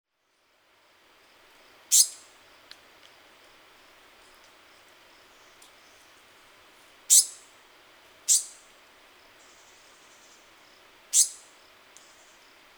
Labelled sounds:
Black-cheeked Gnateater (Conopophaga melanops)
- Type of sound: chamado
- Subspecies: melanops
- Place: Fazenda Angelim, Brazil
- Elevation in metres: 30
- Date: 2018-05-15 08:25